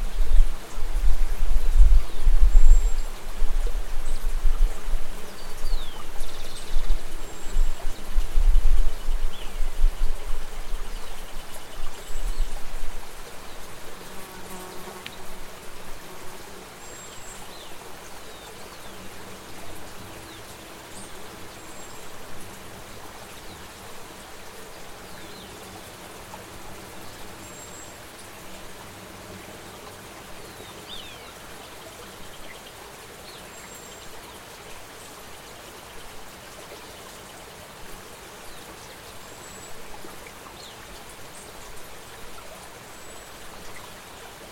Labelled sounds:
Barred Fruiteater (Pipreola arcuata)
- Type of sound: song